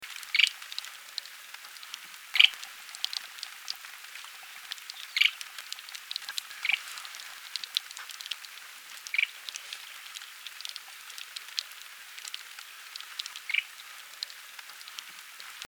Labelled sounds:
Greater Sand Plover (Charadrius leschenaultii)
- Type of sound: call
- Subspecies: leschenaultii
- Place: Bogd, grassy steppe, Övörkhangai, Mongolia
- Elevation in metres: 1500
- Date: 2017-05-27 13:44
- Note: Location approx. Seemed to be a male. Almost certainly nesting nearby, or on territory